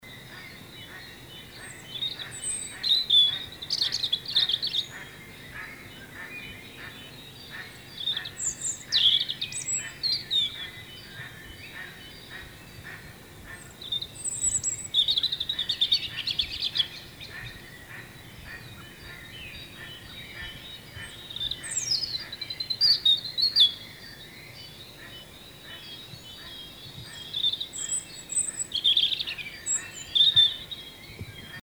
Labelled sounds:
European Robin (Erithacus rubecula)
- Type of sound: song
- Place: Dyrehaven, Denmark
- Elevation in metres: 25
- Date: 1983-04-17
- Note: Tape ref. B_154-162